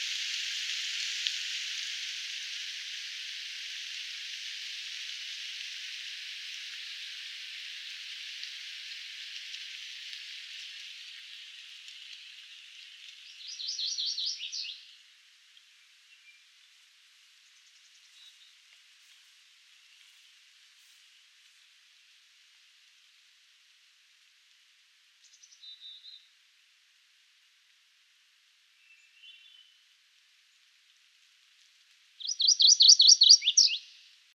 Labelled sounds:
Mourning Warbler (Geothlypis philadelphia)
- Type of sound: song